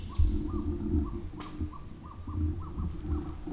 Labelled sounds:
Asian Barred Owlet (Glaucidium cuculoides)
- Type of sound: song
- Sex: male
- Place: Protection forest, five point count on forest interior, Laos university demostration forest, Vientiane Prefecture, Laos
- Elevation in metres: 340
- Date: 2018-11-08 08:30
- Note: I consider that is this species, again I did not see the individual but I saw one male on forest interior the previous day. Recording with noise